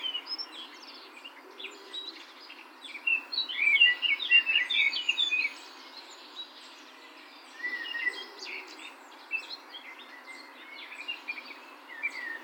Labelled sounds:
Common Blackbird (Turdus merula)